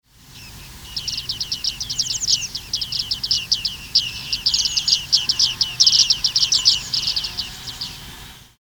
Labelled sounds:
Bearded Reedling (Panurus biarmicus)
- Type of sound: flight call
- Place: Horn, Nyköping Municipality, Södermanland County, Sweden
- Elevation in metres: 10
- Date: 2022-10-14 11:12